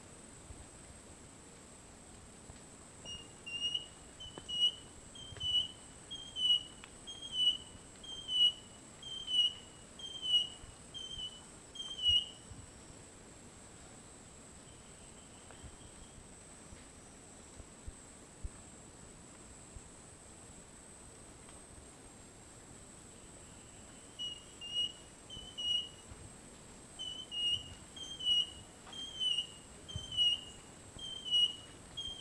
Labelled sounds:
Speckled Mourner (Laniocera rufescens)
- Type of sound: song